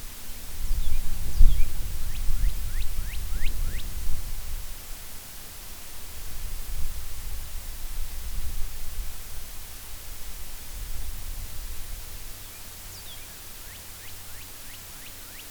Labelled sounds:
Northern Cardinal (Cardinalis cardinalis)
- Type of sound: song